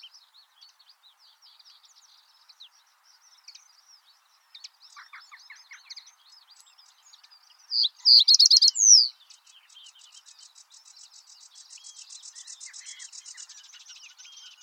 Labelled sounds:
Common Reed Bunting (Emberiza schoeniclus)
- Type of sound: song